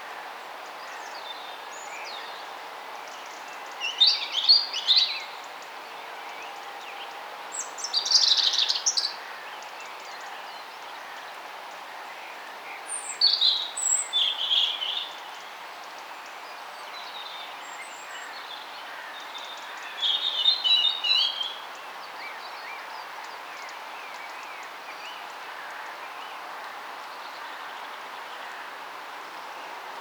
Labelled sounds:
European Robin (Erithacus rubecula)